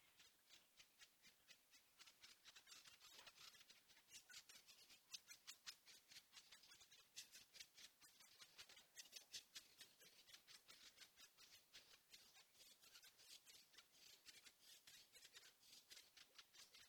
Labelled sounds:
Eurasian Reed Warbler (Acrocephalus scirpaceus)
- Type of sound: song